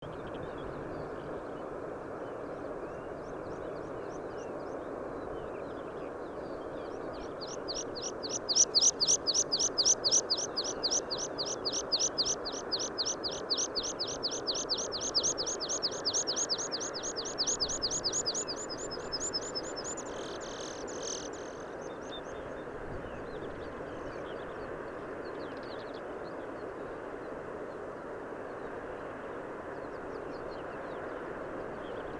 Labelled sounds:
Water Pipit (Anthus spinoletta)
- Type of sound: song
- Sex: male
- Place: La Vanoise National Park (near Termignon), Savoie, Rhone-Alpes, France
- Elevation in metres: 2800
- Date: 2013-06-25 05:30